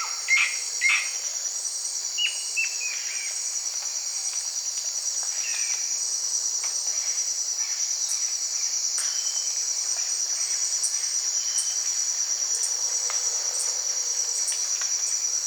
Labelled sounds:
Brown Nunlet (Nonnula brunnea)
- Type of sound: song